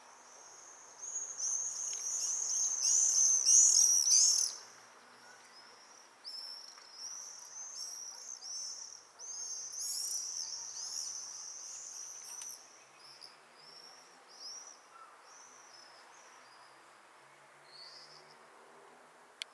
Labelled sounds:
Common Swift (Apus apus)
- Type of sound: call, flight call
- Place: Gmina Pabianice (near Pabianice), Powiat pabianicki, Łódzkie, Poland
- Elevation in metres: 190
- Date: 2022-06-22 21:00